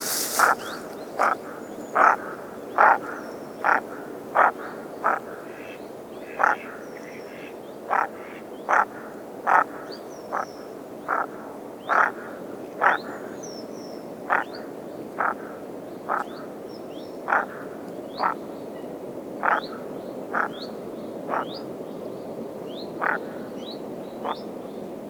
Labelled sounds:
Common Merganser (Mergus merganser)
- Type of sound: alarm call
- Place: Augsburg - Siebentischwald -Lech, Germany
- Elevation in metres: 508
- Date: 2012-09-21
- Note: about 7 Mergus merganser swimming down river "Lech" direction north -- in mixed forest